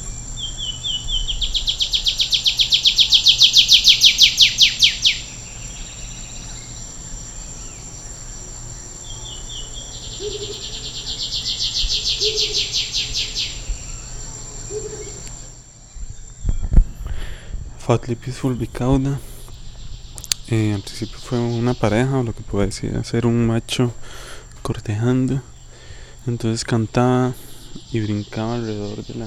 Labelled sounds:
Buff-rumped Warbler (Myiothlypis fulvicauda)
- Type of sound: song